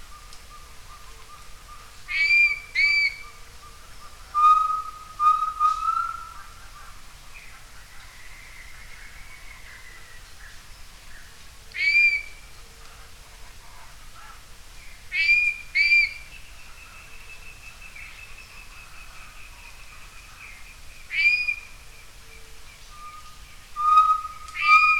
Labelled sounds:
Helmeted Manakin (Antilophia galeata)
- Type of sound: ID certainty 100%. (Archiv. tape 378 side B track 38 seq. C)